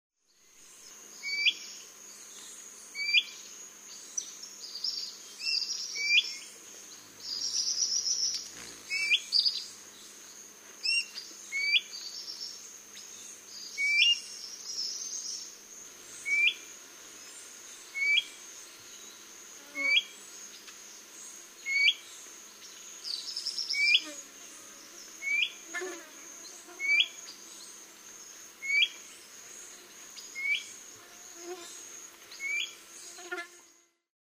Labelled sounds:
Slender-footed Tyrannulet (Zimmerius gracilipes)
- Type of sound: call
- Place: Matraca trail, Inirida, Guainia, Colombia
- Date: 2021-11-21 10:30